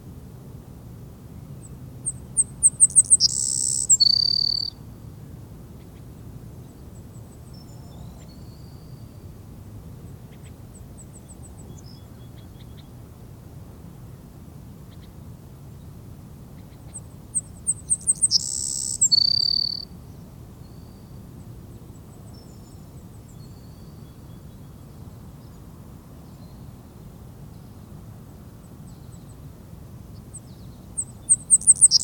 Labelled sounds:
Savannah Sparrow (Passerculus sandwichensis)
- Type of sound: song